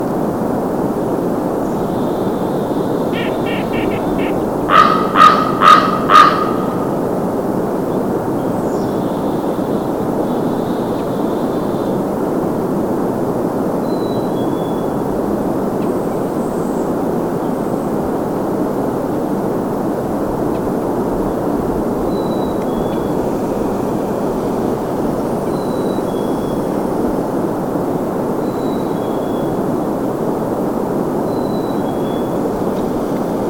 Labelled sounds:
Northern Raven (Corvus corax)
- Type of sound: call
- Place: Ottawa, Ottawa Division, Ontario, Canada
- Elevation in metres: 60
- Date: 2017-12-24 08:00
- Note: Recorded using Tascam DR-05 and Sennheiser ME-66